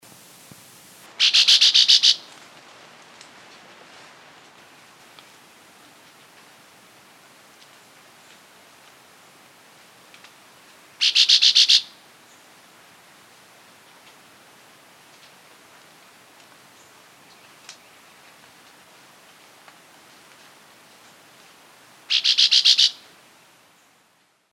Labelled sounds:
Chestnut-bellied Euphonia (Euphonia pectoralis)
- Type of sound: call
- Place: Boraceia Biological Station, SP state, Brazil
- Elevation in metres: 825
- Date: 2000-06-01 16:00
- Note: Montane forest. Male